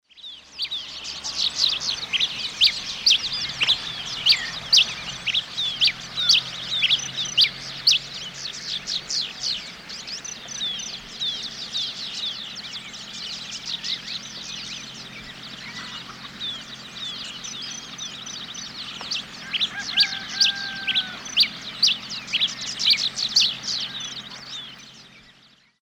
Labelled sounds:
Red Pileated Finch (Coryphospingus cucullatus)
- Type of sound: song
- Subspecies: fargoi
- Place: Amazonas: N of Bagua Grande, Peru
- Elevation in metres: 540